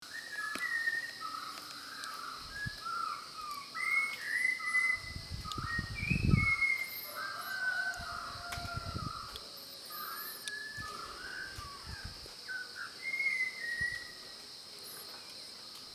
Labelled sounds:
Malabar Whistling Thrush (Myophonus horsfieldii)
- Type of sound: song
- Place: Nilambur, Malappuram, Kerala, India
- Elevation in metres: 40
- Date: 2014-12-13 06:30